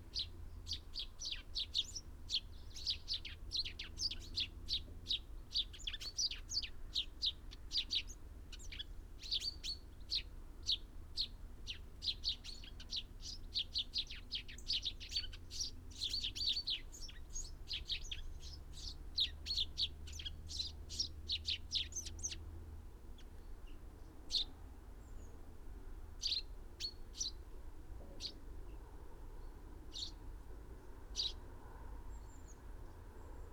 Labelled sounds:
Eurasian Tree Sparrow (Passer montanus)